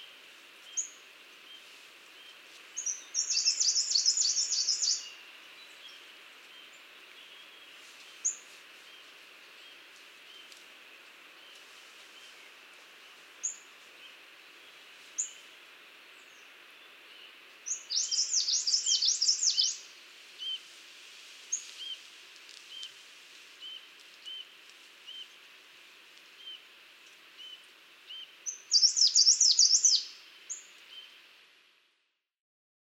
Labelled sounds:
Blyth's Leaf Warbler (Phylloscopus reguloides)